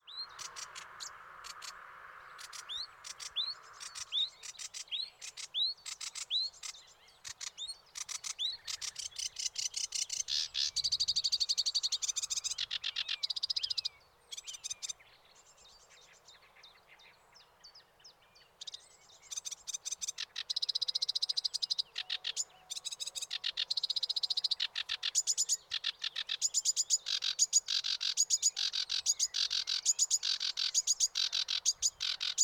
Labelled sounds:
Sedge Warbler (Acrocephalus schoenobaenus)
- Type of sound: song
- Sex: male
- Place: Lower Killeens, Cork, County Cork, Ireland
- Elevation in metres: 30
- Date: 2020-05-20 17:54
- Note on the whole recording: Crystallised song from a presumed male Sedge Warbler on territory, incorporating mimicry of Blue Tit, Reed Bunting, Willow Warbler, Common Chiffchaff, House Martin and more. Notch filter applied below 250Hz, some interference at one stage from a passing jogger but otherwise song is loud and clear